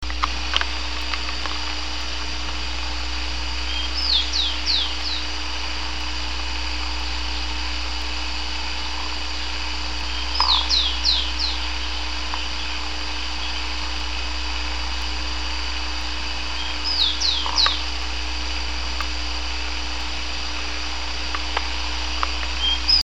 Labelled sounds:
Rufous-collared Sparrow (Zonotrichia capensis)
- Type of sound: song
- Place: RPPN Fazenda Brejo, Saloá, state of Pernambuco, Brazil
- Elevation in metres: 900
- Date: 2006-11-26 6:10